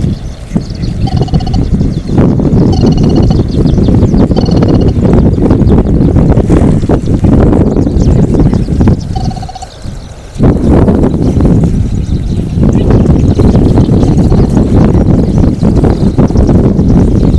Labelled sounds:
Band-bellied Crake (Zapornia paykullii)
- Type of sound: song